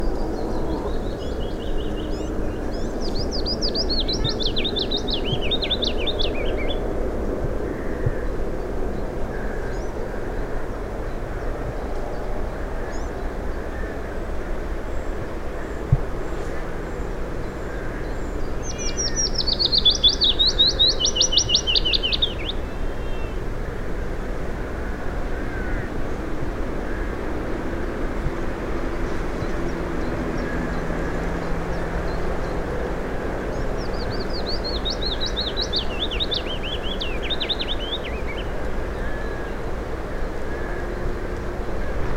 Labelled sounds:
Willow Warbler (Phylloscopus trochilus)
- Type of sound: song
- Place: Ireland (near Knocks West), Limerick, County Limerick, Ireland
- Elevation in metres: 360
- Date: 2021-06-28 17:00